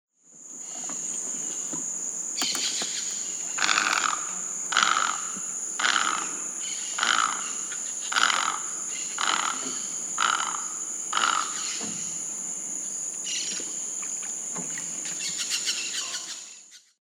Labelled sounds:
Great Egret (Ardea alba)
- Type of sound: call
- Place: Iranduba, Amazonas, Brazil
- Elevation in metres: 20
- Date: 2017-09-26 11:30